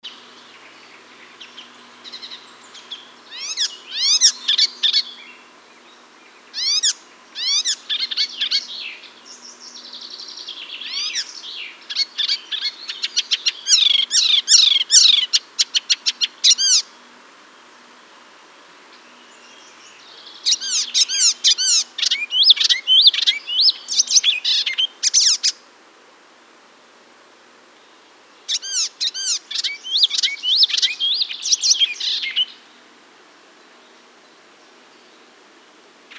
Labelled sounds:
Icterine Warbler (Hippolais icterina)
- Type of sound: song
- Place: Jabłonna (near Gmina Jabłonna), Legionowo County, Masovian Voivodeship, Poland
- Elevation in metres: 80
- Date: 2013-05-09 13:00